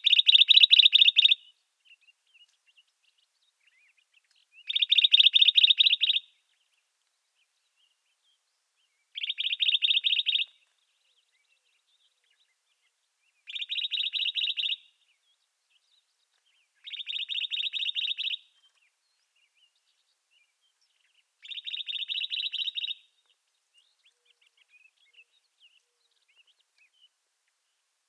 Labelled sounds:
Juniper Titmouse (Baeolophus ridgwayi)